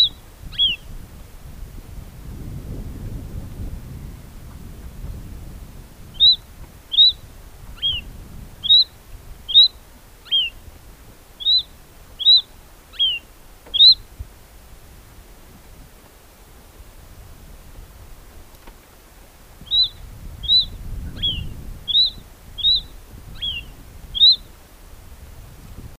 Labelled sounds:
White-bridled Finch (Melanodera melanodera)
- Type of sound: song